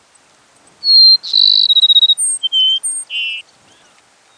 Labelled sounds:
Cassin's Sparrow (Peucaea cassinii)
- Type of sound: song
- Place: Gene Howe WMA, Canadian, Hemphill, Texas, United States
- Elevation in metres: 750
- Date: 2011-05-26 14:49